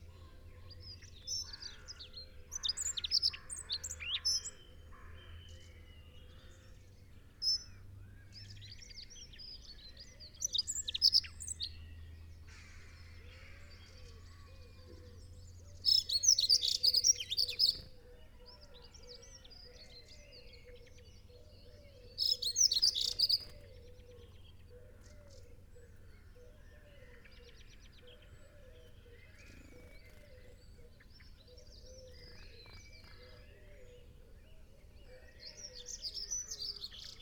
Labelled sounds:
Dunnock (Prunella modularis)
- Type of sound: song